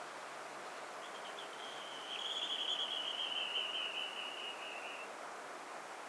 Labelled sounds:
Dunlin (Calidris alpina)
- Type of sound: nocturnal flight call, song
- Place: Knott End-on-Sea, Fylde, Lancashire, England, United Kingdom
- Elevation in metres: 0
- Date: 2018-04-29 23:12